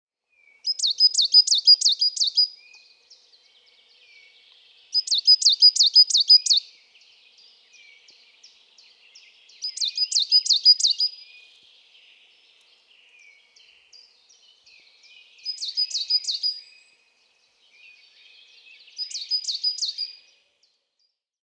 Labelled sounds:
Coal Tit (Periparus ater)
- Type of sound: song
- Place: Belvis, Aude, Occitanie, France
- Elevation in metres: 1000
- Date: 2023-04-09 07:50